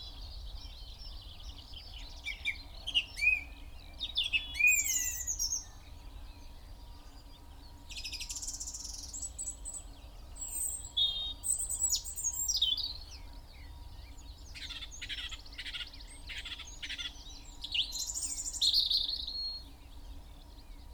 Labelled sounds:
Song Thrush (Turdus philomelos)
- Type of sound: song